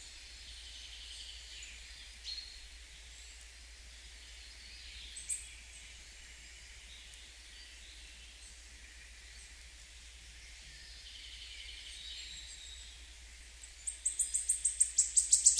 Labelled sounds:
Wood Warbler (Phylloscopus sibilatrix)
- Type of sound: song